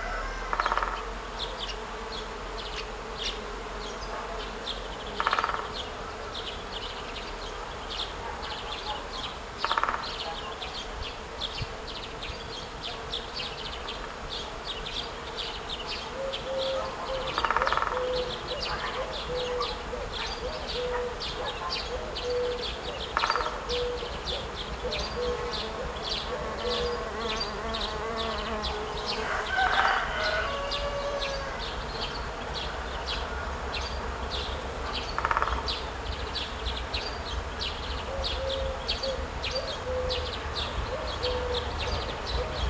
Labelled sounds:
Great Spotted Woodpecker (Dendrocopos major)
- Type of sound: drumming